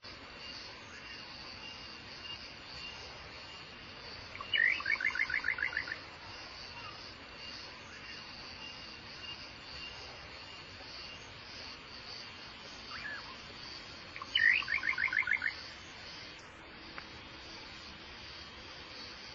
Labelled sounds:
Little Nightjar (Setopagis parvula)
- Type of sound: song
- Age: adult
- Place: Hotel Flora y Fauna, Buena Vista, Ichilo, Departamento de Santa Cruz, Bolivia
- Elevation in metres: 380
- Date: 1998-10-09 18:30
- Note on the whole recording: Songs of 2 or more nightjars found on the ground along a dirt road